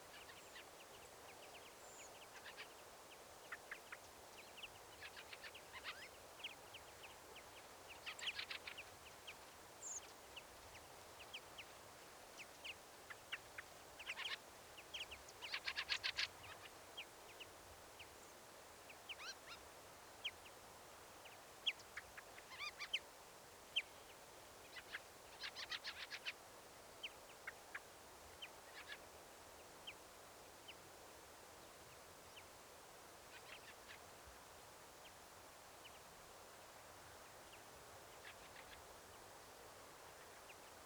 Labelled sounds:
Fieldfare (Turdus pilaris)
- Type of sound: flight call
- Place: Armorique Natural Regional Park (near Ouessant), Finistère, Bretagne, France
- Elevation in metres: 30
- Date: 2018-10-30 09:00